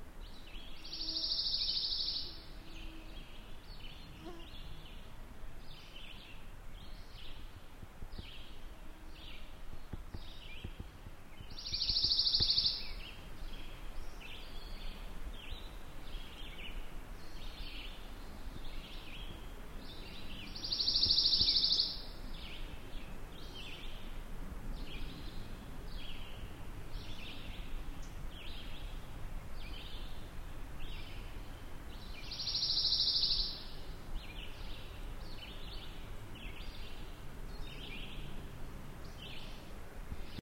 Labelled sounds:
Pine Warbler (Setophaga pinus)
- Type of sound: song